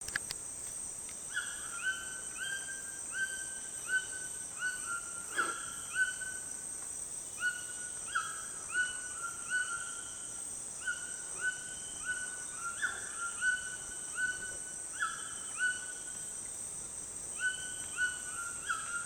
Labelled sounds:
White-throated Toucan (Ramphastos tucanus)
- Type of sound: song
- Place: Leticia, Leticia, Amazonas, Colombia
- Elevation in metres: 90
- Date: 2022-05-02 16:00